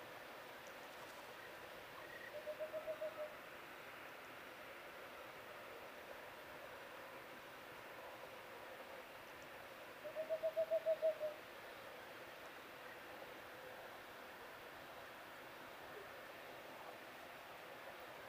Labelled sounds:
Whiskered Screech Owl (Megascops trichopsis)
- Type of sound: song